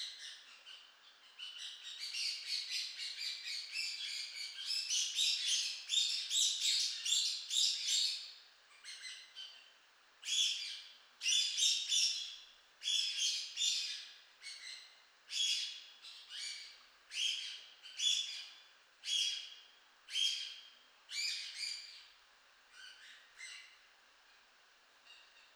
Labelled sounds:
White-collared Swift (Streptoprocne zonaris)
- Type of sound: song